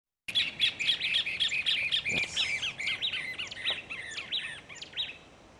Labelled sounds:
Pacific Hornero (Furnarius cinnamomeus)
- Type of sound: song
- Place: Mancora (Piura), Peru
- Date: 2003-05-25 10:00